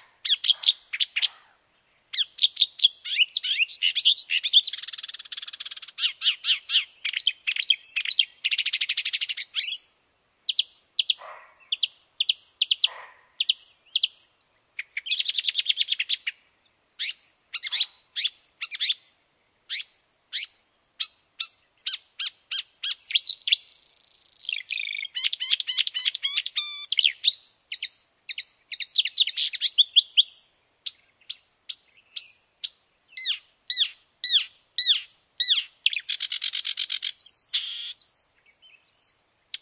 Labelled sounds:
Marsh Warbler (Acrocephalus palustris)